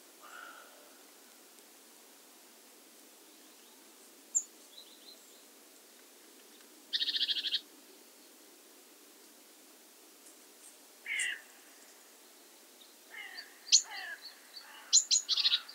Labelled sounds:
Great Tit (Parus major)
- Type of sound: call